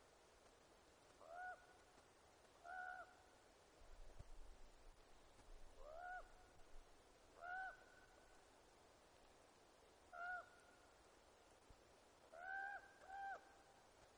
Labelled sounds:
Northern Raven (Corvus corax)
- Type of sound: call